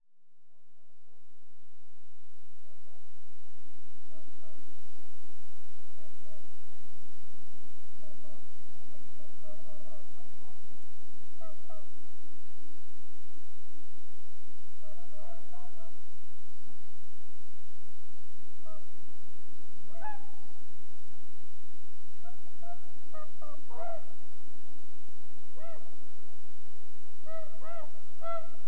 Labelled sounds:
Whooper Swan (Cygnus cygnus)
- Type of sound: flight call
- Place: Norrtälje Municipality, Stockholms län, Sweden
- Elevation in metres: 30
- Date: 2022-12-11 06:30